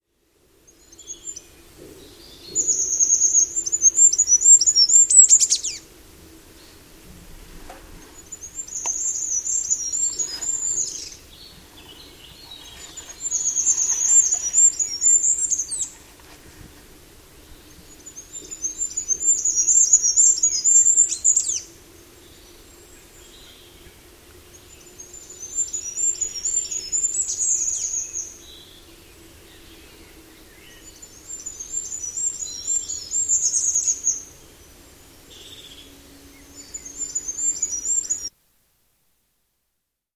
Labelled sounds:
Goldcrest (Regulus regulus)
- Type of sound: song
- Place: Chartreuse mountains, France
- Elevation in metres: 1100
- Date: 2001-04-29 10:00